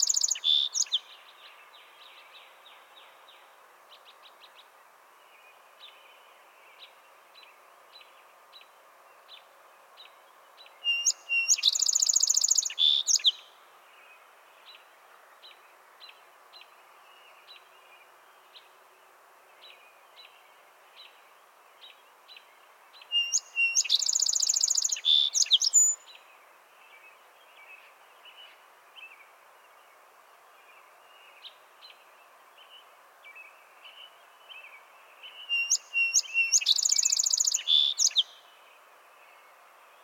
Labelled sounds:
Song Sparrow (Melospiza melodia)
- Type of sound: song